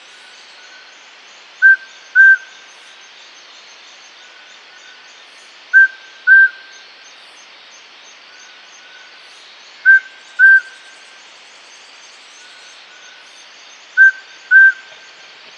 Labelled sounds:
Mountain Scops Owl (Otus spilocephalus)
- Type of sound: duet, song
- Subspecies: latouchi
- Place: 圣堂山风景区(SenTongSan Senic Area), Laibin, Guangxi, China
- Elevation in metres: 1700
- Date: 2022-07-27 22:59
- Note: Zoom F1 +sgh6 recorded. Same individual as in XC742661